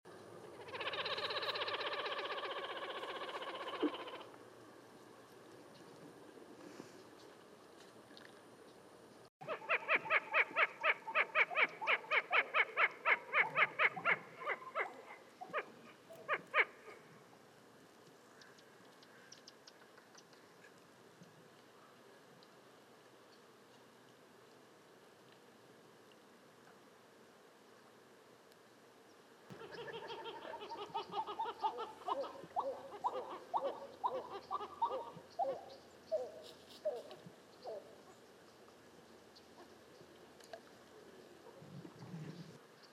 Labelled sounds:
Pied-billed Grebe (Podilymbus podiceps)
- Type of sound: call, duet, song
- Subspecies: podiceps
- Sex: female, male
- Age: adult
- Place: San Bernardino National Wildlife Refuge, Cochise County, Arizona, United States
- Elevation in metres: 1100
- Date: 2019-10-15 11:30
- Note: interaction calls between a bird in breeding plumage and one in basic plumage; interval shortened at 0:09, 0:29 (song)